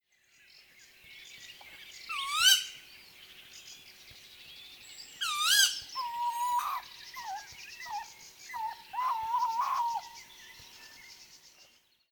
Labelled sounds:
Tawny Owl (Strix aluco)
- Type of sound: call
- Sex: female
- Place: Gmina Dubeninki (near Czarnowo Średnie), gołdapski, Warmińsko-Mazurskie, Poland
- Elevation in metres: 190
- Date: 2020-05-27 03:00
- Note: Temperate mixed forest, wetland. Autonomous recorder